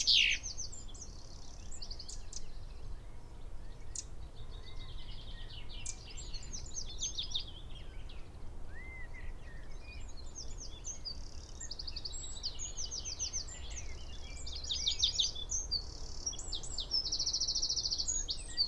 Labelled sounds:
Common Chaffinch (Fringilla coelebs)
- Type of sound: song